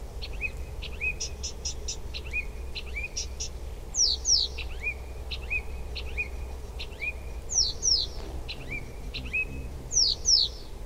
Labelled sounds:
Blyth's Reed Warbler (Acrocephalus dumetorum)